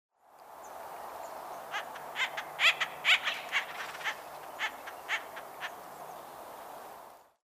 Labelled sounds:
Acorn Woodpecker (Melanerpes formicivorus)
- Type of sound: call
- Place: Pine Creek Rd off Sunrise Hwy, Cleveland National Forest. San Diego Co, California, United States
- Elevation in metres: 1600
- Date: 2012-11-28 09:21